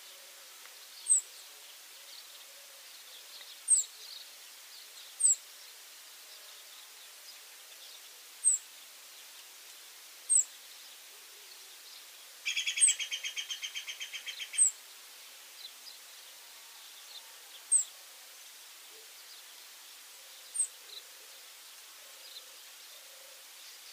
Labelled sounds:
Rock Bunting (Emberiza cia)
- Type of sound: alarm call